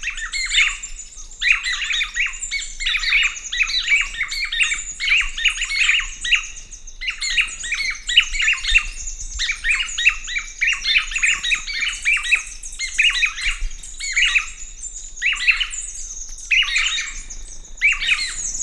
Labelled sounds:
Blue Manakin (Chiroxiphia caudata)
- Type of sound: song